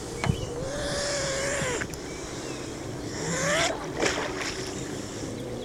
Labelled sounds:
Mute Swan (Cygnus olor)
- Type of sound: call
- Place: Forêt Domaniale de Rambouillet (near Les Bréviaires), Yvelines, Île-de-France, France
- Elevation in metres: 170
- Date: 2020-06-23 21:00